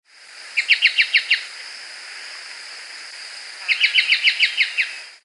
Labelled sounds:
Fuscous Flycatcher (Cnemotriccus fuscatus)
- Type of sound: song
- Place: PN Iguazu, Misiones, Argentina
- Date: 1999-05-03